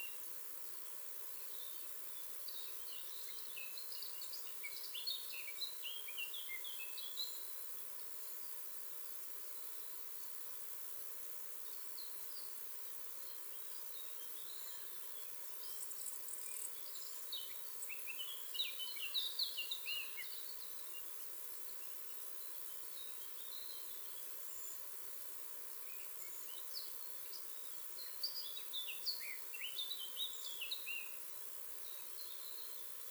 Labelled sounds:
Eurasian Blackcap (Sylvia atricapilla)
- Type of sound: song